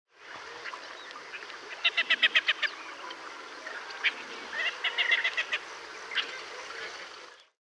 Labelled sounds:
Blue-billed Teal (Spatula hottentota)
- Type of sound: call
- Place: Eluanata dam, Monduli, Tanzania
- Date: 2019-11-09 08:00